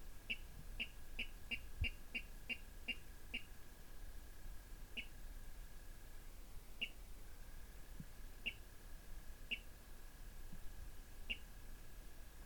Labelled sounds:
Water Rail (Rallus aquaticus)
- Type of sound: song